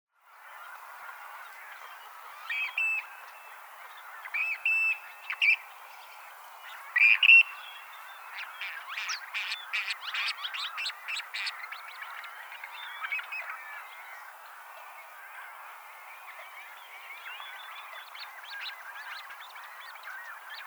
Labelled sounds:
Western Grebe (Aechmophorus occidentalis)
- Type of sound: begging call, song
- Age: juvenile
- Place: Finney Lake, Calipatria, Imperial County, California, United States
- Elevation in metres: -50
- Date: 2013-03-13 12:09
- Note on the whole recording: Adult and juvenile songs and calls, Over 1/2 full grown juvenile. Only saw adult Western Grebes (no Clark's Grebes in area) nearby. Presumed begging juvenile call